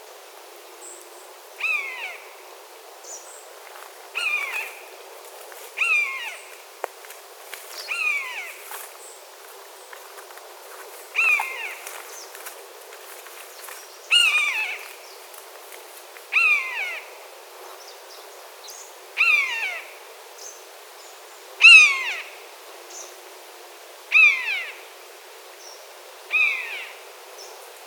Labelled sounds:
Common Buzzard (Buteo buteo)